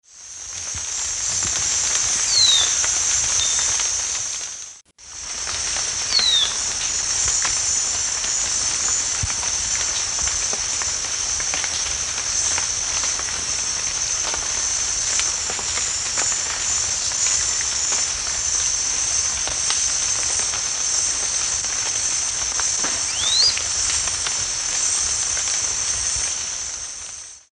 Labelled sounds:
Wire-tailed Manakin (Pipra filicauda)
- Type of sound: call
- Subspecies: filicauda
- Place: Sucumbíos: 'Sacha Lodge', n bank Río Napo, Ecuador
- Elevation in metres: 230
- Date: 1994-12-27